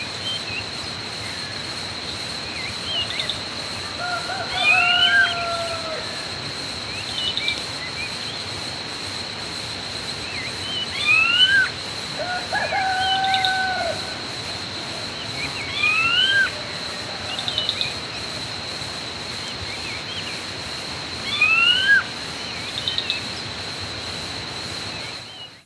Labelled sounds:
Ecuadorian Thrush (Turdus maculirostris)
- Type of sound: call